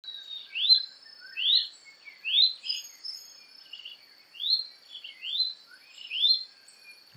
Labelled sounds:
Olivaceous Woodcreeper (Sittasomus griseicapillus)
- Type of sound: alarm call
- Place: Iguaçu National Park, Paraná State, Brazil
- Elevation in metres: 240
- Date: 2017-09-23 07:06